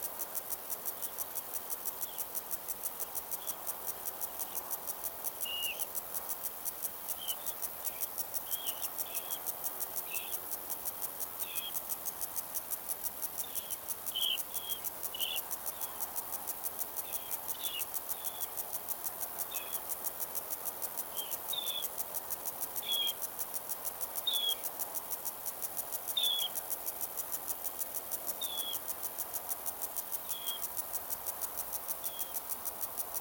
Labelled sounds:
Dunlin (Calidris alpina)
- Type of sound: call, nocturnal flight call
- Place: Arrondissement de Villefranche-sur-Saône (near Arnas), Rhône, Auvergne-Rhône-Alpes, France
- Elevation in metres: 190
- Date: 2021-09-08 23:00